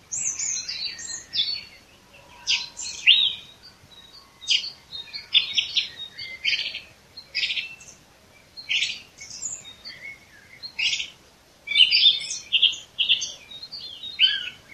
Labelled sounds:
Song Thrush (Turdus philomelos)